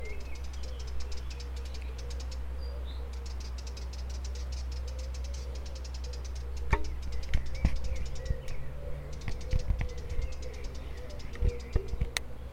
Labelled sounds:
Sardinian Warbler (Curruca melanocephala)
- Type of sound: song, subsong
- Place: Baix Camp (near Cambrils), Tarragona, Catalunya, Spain
- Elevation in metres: 0
- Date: 2020-06-13 11:30